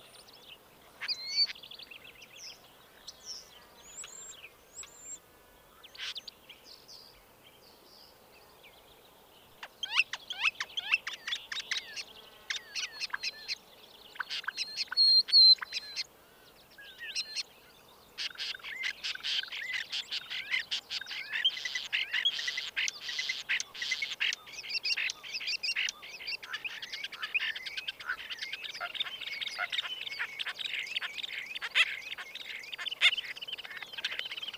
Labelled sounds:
Common Starling (Sturnus vulgaris)
- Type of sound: song